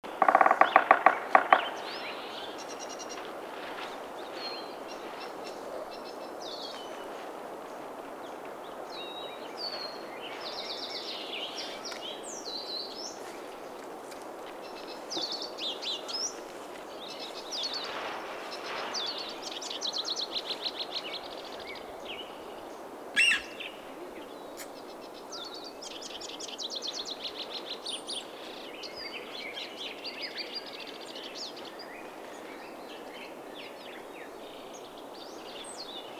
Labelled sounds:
Red-breasted Sapsucker (Sphyrapicus ruber)
- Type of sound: drumming
- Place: Green Valley Campground, San Bernardino County, California, United States
- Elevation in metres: 2200
- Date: 2015-05-10 08:40